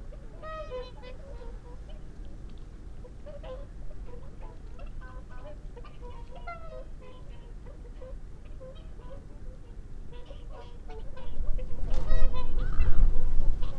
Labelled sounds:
Whooper Swan (Cygnus cygnus)